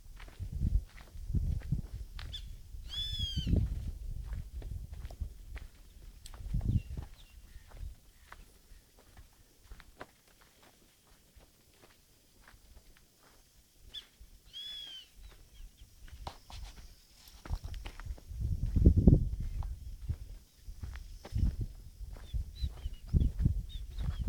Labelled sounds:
White-eyed Buzzard (Butastur teesa)
- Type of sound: flight call